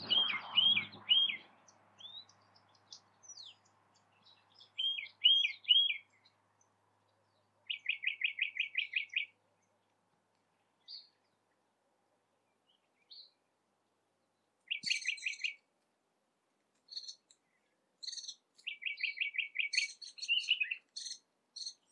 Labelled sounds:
Ashy Tit (Melaniparus cinerascens)
- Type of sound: song
- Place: Klerksdorp, Southern DC, North West, South Africa
- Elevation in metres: 1400
- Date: 2018-05-26 06:30
- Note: Noise filtered. Lush growth at entrance to reserve